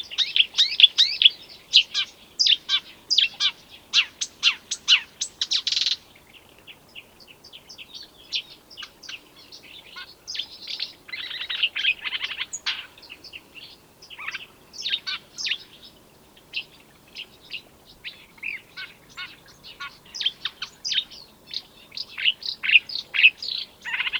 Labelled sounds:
Marsh Warbler (Acrocephalus palustris)
- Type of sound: song